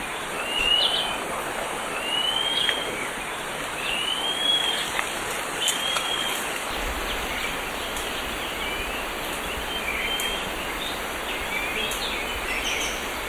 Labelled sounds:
Black-bibbed Monarch (Symposiachrus mundus)
- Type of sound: song
- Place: Damar Island, Southwest Maluku, Indonesia
- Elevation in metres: 320
- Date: 2014-10-16 12:30